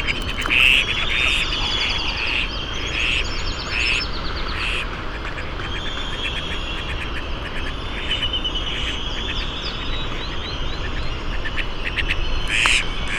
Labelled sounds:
Laysan Duck (Anas laysanensis)
- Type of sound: call